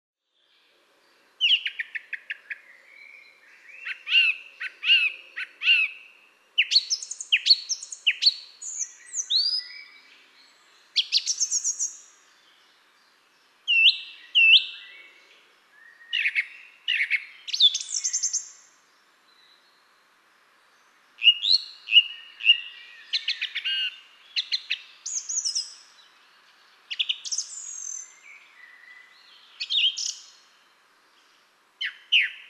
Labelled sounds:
Song Thrush (Turdus philomelos)
- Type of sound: song
- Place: Boortmeerbeek, Vlaams-Brabant, Vlaanderen, Belgium
- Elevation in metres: 10
- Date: 2017-07-16 9:00